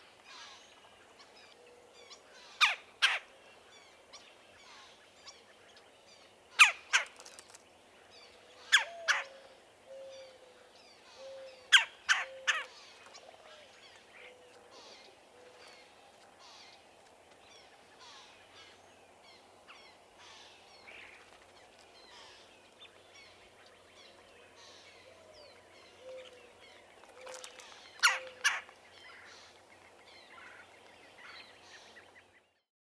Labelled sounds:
Red-bellied Woodpecker (Melanerpes carolinus)
- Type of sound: call